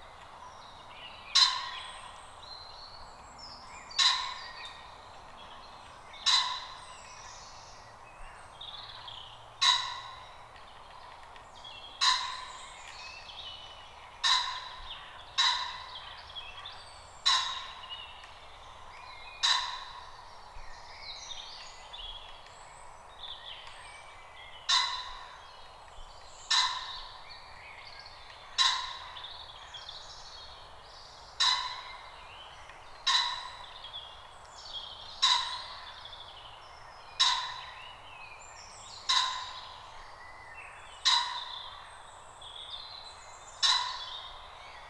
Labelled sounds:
Common Pheasant (Phasianus colchicus)
- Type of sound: call